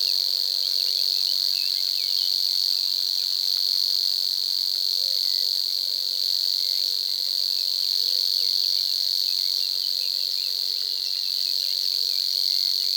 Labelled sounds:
Savi's Warbler (Locustella luscinioides)